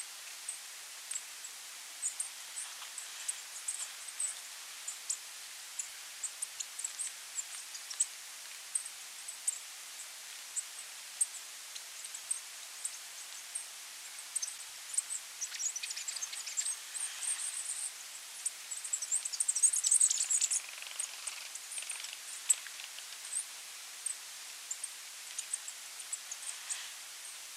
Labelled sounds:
White-browed Conebill (Conirostrum ferrugineiventre)